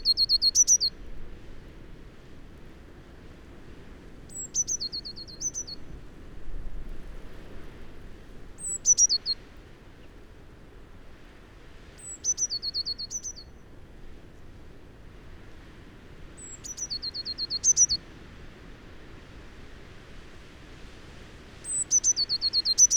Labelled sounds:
Eurasian Blue Tit (Cyanistes caeruleus)
- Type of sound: call